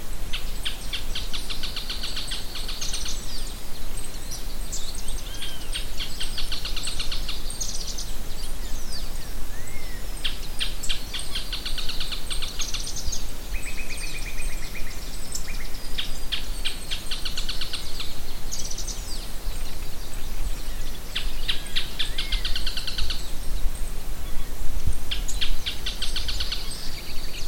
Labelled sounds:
Canebrake Groundcreeper (Clibanornis dendrocolaptoides)
- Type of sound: song
- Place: Cachoeira Saltinho, Rio dos Cedros, Santa Catarina, Brazil
- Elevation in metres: 750
- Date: 2018-07-26 08:00